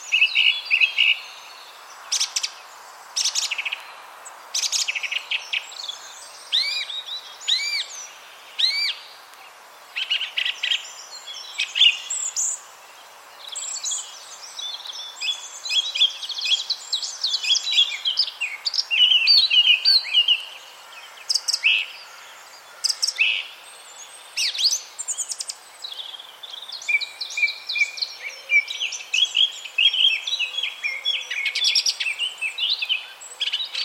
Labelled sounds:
Song Thrush (Turdus philomelos)
- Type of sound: song